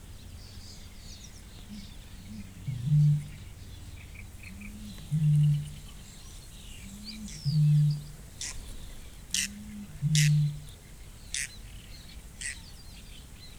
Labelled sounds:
Eurasian Bittern (Botaurus stellaris)
- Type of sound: song
- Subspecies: stellaris
- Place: Unteres Odertal (Nationalpark)--Heuzugwiesen, Germany
- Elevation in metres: 0
- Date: 2023-05-21 17:41